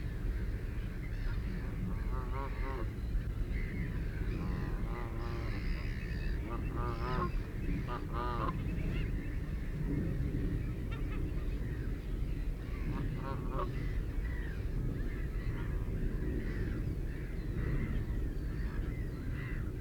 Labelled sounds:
Canada Goose (Branta canadensis)
- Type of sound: call